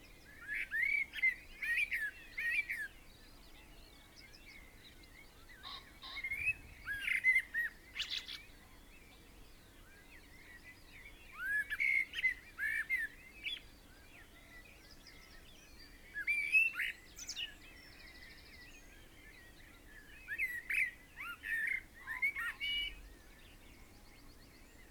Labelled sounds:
Common Blackbird (Turdus merula)